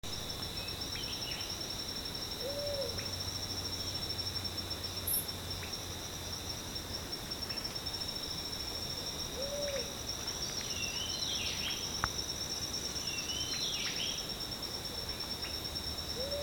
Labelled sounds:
Tolima Dove (Leptotila conoveri)
- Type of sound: song
- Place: Finca Puerto López, Vereda Buenos Aires, Nilo, Cundinamarca, Colombia
- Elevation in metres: 1350
- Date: 2014-03-13 16:30
- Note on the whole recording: Recorded on floor and undergrowth of Secondary Forest surrounded by coffea plantations and pasture